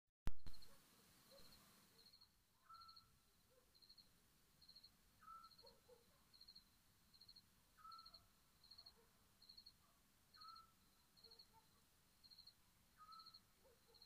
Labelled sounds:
Eurasian Scops Owl (Otus scops)
- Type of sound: call
- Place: Albeștii Pământeni, Comuna Albeștii de Argeș, Județul Argeș, Romania
- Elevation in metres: 500
- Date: 2020-04-30 23:00